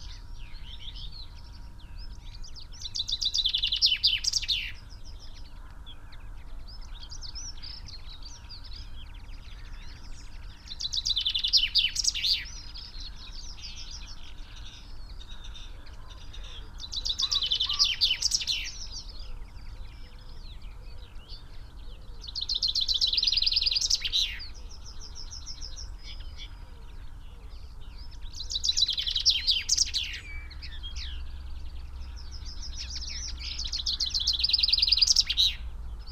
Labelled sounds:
Common Chaffinch (Fringilla coelebs)
- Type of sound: song